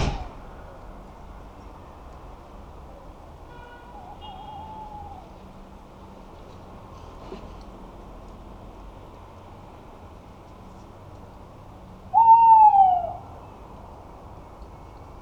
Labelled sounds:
Tawny Owl (Strix aluco)
- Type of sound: song